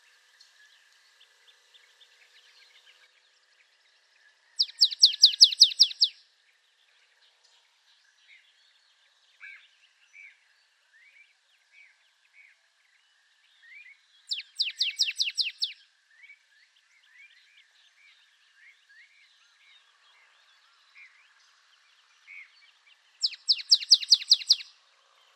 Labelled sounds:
Canyon Towhee (Melozone fusca)
- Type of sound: song